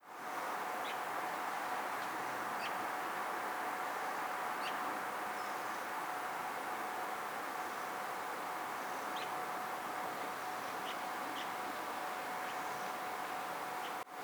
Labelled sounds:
Eurasian Magpie (Pica pica)
- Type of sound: call
- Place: Monument A Georges Brugmann (near Jette), Bruxelles, Belgium
- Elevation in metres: 40
- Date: 2018-09-09 06:51